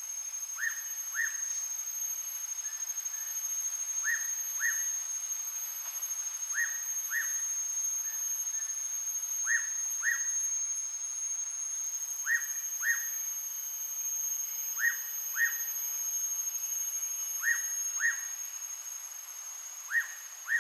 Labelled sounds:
Hooded Pitta (Pitta sordida)
- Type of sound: song